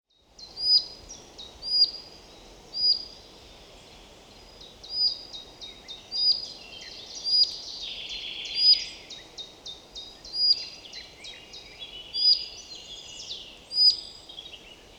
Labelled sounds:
Collared Flycatcher (Ficedula albicollis)
- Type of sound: call
- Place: Il'nytsya, Irshavs'kyi district, Zakarpattia Oblast, Ukraine
- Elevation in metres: 600
- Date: 2023-05-04 14:10